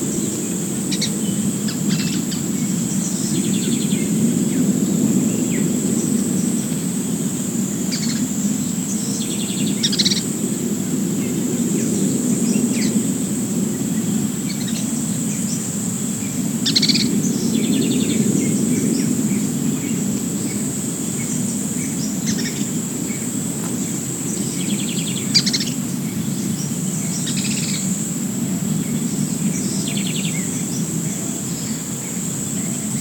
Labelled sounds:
Mouse-colored Tyrannulet (Phaeomyias murina)